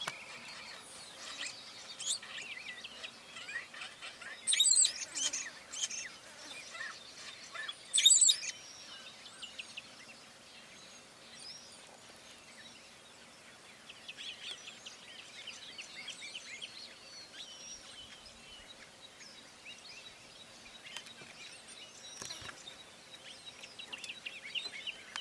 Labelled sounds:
Wattled Starling (Creatophora cinerea)
- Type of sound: song
- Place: Burgersdorp, Drakensberg District, Eastern Cape, South Africa
- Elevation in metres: 1300
- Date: 2015-01-11 14:30
- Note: Bird seen sitting in a shrub singing on a hot summer's day in the Karoo